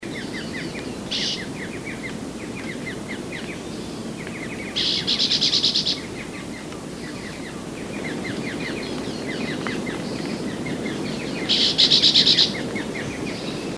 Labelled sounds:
Chestnut-bellied Euphonia (Euphonia pectoralis)
- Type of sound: song
- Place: Condomínio Morada da Praia, Praia de Boracéia, Bertioga, São Paulo, Brazil
- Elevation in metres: 8